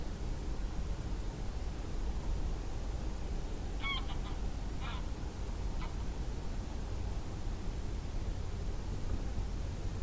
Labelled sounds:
Greylag Goose (Anser anser)
- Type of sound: nocturnal flight call
- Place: Nieuwvliet, Sluis, Zeeland, Netherlands
- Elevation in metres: 0
- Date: 2021-10-27 19:28